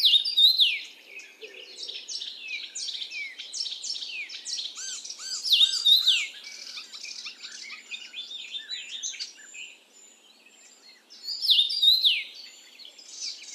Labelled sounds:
Common Rosefinch (Carpodacus erythrinus)
- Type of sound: song